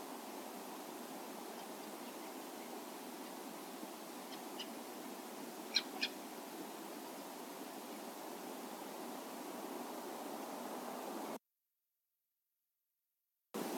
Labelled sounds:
Eurasian Tree Sparrow (Passer montanus)